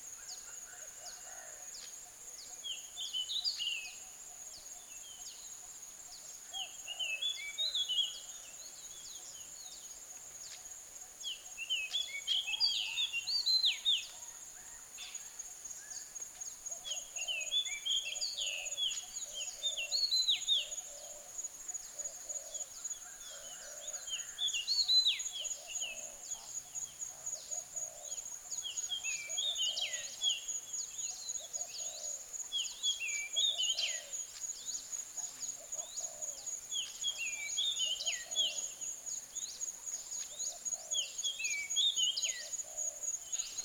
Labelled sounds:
Pied Bush Chat (Saxicola caprata)
- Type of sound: song